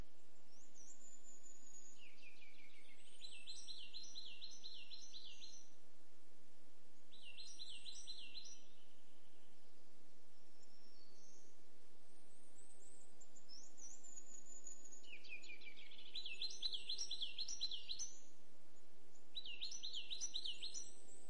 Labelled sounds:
Ruby-crowned Kinglet (Corthylio calendula)
- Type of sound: song
- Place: Division No. 10, Subd. C (near Happy Valley-Goose Bay), Division No. 10, Newfoundland and Labrador, Canada
- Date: 2017-05-30 04:00